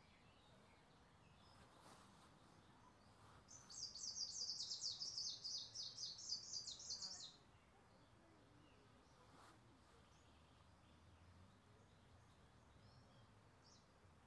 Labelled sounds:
Greenish Warbler (Phylloscopus trochiloides)
- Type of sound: song